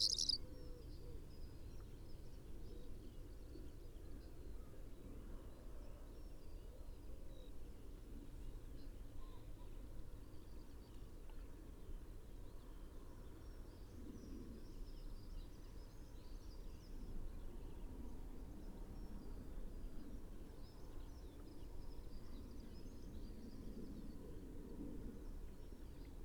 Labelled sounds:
Corn Bunting (Emberiza calandra)
- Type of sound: song